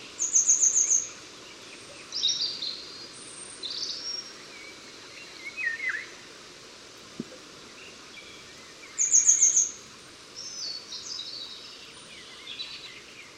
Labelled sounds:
Grey Wagtail (Motacilla cinerea)
- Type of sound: song